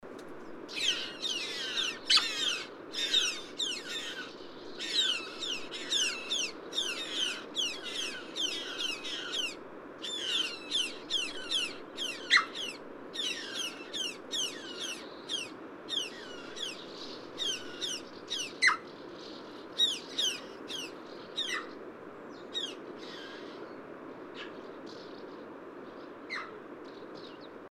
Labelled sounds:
Red-billed Chough (Pyrrhocorax pyrrhocorax)
- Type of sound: begging call, call
- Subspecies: centralis
- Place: near Uliastai, Mongolia
- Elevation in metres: 2560
- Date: 2013-05-29 07:21